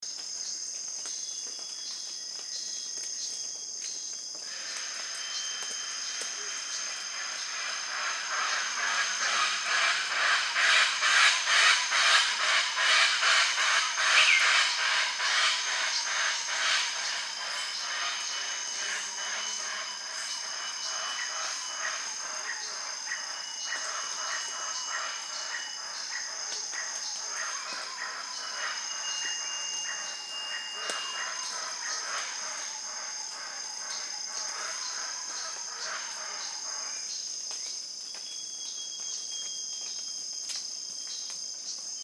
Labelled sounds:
Pesquet's Parrot (Psittrichas fulgidus)
- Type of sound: Call
- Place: Gobe ridge, Kikori basin, Southern Highlands Province, Papua New Guinea
- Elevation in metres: 890
- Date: 2018-02-12 09:05